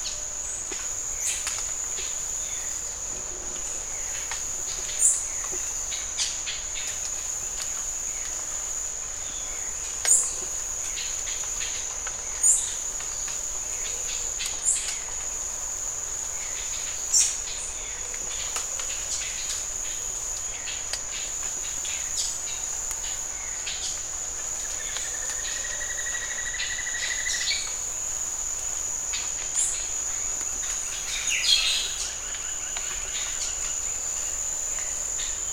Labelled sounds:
Greyish Mourner (Rhytipterna simplex)